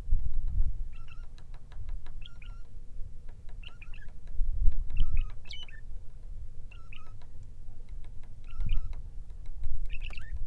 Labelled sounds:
Loggerhead Shrike (Lanius ludovicianus)
- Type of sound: song